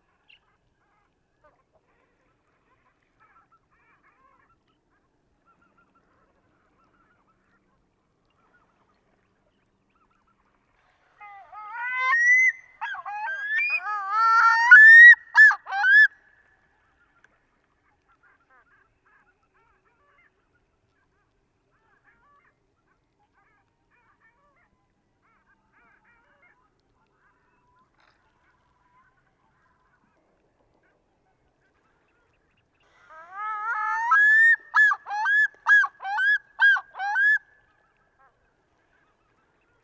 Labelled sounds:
Pacific Loon (Gavia pacifica)
- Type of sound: song